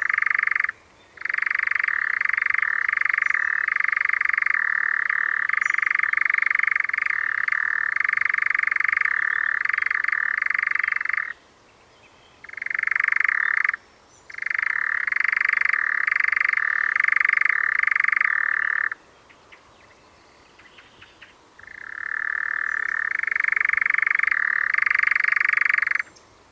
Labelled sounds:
European Nightjar (Caprimulgus europaeus)
- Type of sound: song